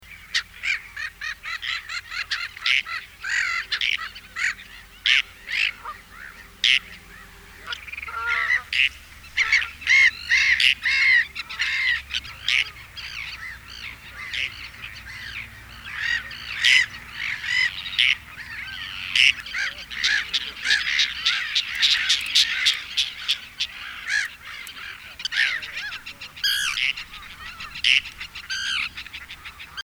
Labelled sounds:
Whiskered Tern (Chlidonias hybrida)
- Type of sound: call
- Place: Delfgauw, Pijnacker-Nootdorp, Zuid-Holland, Netherlands
- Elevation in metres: 0
- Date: 2020-05-22 04:00
- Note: High pass filter till 1.4 kHz. Recording is compilation of multiple recordings